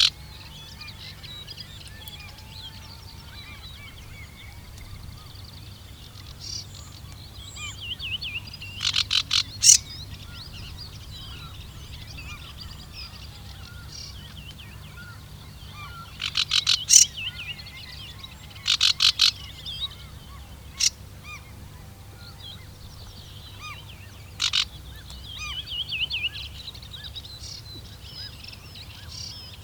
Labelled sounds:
Sedge Warbler (Acrocephalus schoenobaenus)